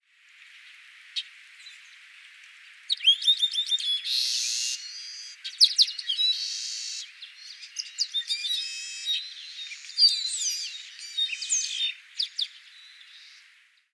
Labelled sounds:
Yellow-winged Blackbird (Agelasticus thilius)
- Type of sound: song
- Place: Parque Bicentenario de Vitacura, Santiago, Región Metropolitana, Chile
- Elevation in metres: 650
- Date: 2017-07-04 15:00